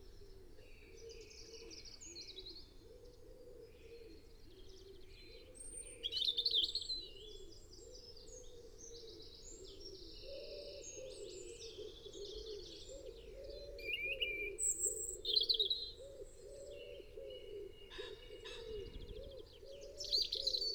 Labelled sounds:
European Robin (Erithacus rubecula)
- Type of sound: song